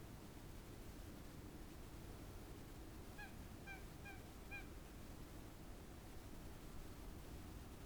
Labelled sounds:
Eurasian Coot (Fulica atra)
- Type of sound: nocturnal flight call
- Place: Leno, Provincia di Brescia, Lombardia, Italy
- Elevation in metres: 70
- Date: 2021-03-21 02:00